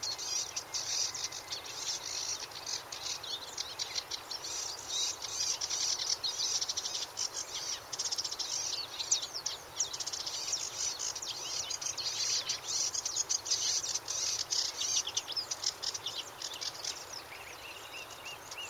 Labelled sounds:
Eurasian Blackcap (Sylvia atricapilla)
- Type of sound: call